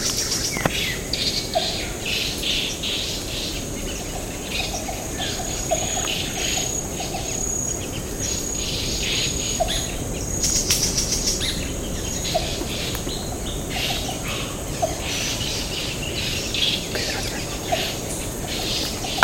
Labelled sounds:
Grey-cheeked Tit-Babbler (Mixornis flavicollis)
- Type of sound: call
- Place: Alas Purwo National Park, Indonesia
- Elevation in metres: 5
- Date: 2016-09-04 10:00